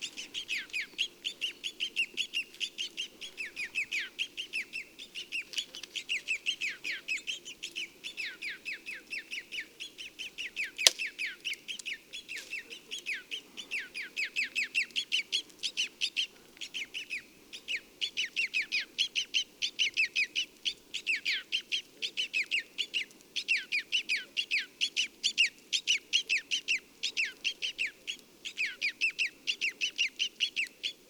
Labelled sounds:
Parrot Crossbill (Loxia pytyopsittacus)
- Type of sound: call